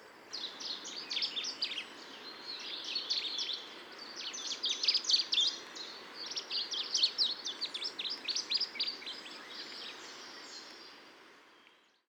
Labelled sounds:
Dusky Warbler (Phylloscopus fuscatus)